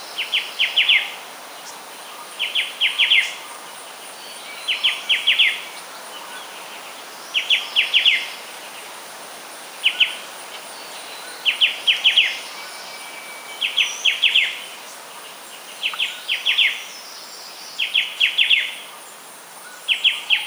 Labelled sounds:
Dalat Shrike-babbler (Pteruthius annamensis)
- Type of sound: song